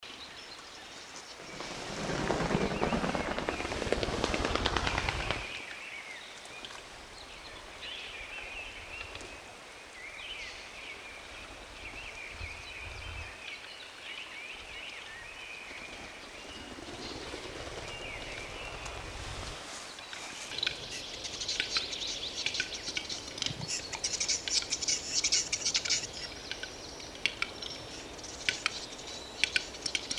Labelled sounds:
Western Capercaillie (Tetrao urogallus)
- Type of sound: call, song
- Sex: male
- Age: adult
- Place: Pojorâta, Comuna Pojorâta, Județul Suceava, Romania
- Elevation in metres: 1400
- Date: 2016-04-24 05:30